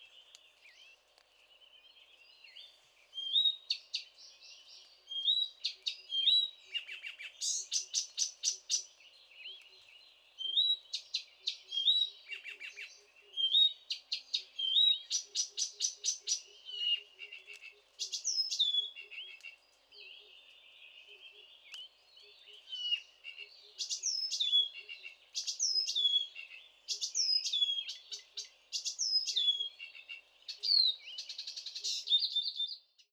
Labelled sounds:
Blyth's Reed Warbler (Acrocephalus dumetorum)
- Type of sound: song